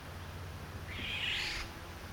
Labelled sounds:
Eurasian Golden Oriole (Oriolus oriolus)
- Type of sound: call
- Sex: female
- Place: Gmina Mietków, wrocławski, Lower Silesian Voivodeship, Poland
- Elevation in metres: 170
- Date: 2019-07-07 11:30